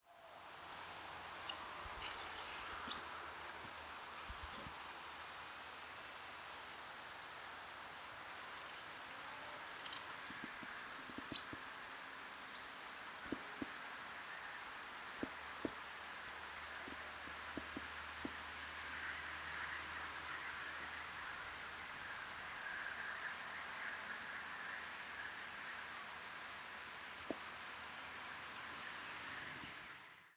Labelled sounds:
Yellow-browed Warbler (Phylloscopus inornatus)
- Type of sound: call
- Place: Saint-Just-le-Martel, Haute-Vienne, Nouvelle-Aquitaine, France
- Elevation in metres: 320
- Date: 2019-11-11 09:22